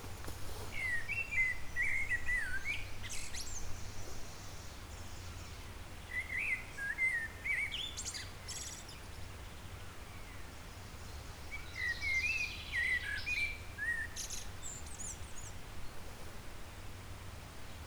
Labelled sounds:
Common Blackbird (Turdus merula)
- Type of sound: song